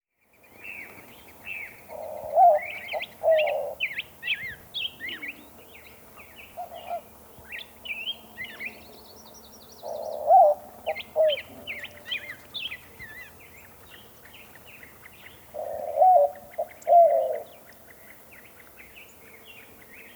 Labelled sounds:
White-winged Dove (Zenaida asiatica)
- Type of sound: song
- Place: Madera Canyon area, AZ, United States
- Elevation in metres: 1500
- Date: 2022-05-04 05:52